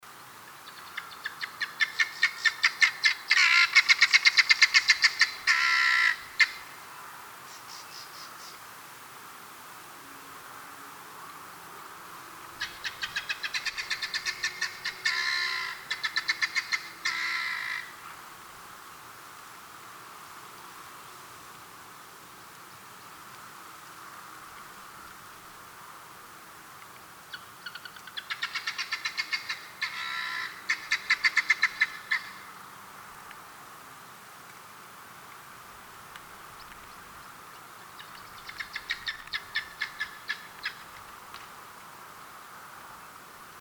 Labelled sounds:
Helmeted Guineafowl (Numida meleagris)
- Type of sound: song
- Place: Kwaa ttu camp, Swartland Local Municipality, West Coast DC, Western Cape, South Africa
- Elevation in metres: 80
- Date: 2019-10-20 19:18